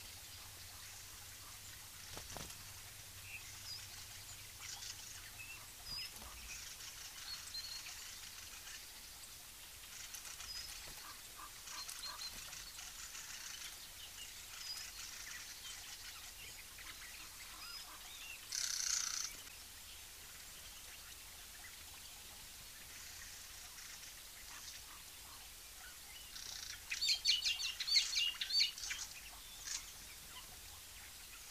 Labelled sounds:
Mistle Thrush (Turdus viscivorus)